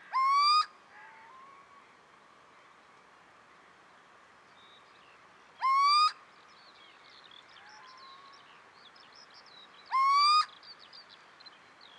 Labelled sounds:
Little Owl (Athene noctua)